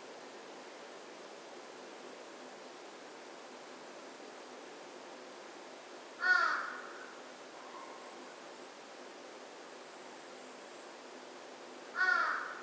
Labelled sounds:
Large-billed Crow (Corvus macrorhynchos)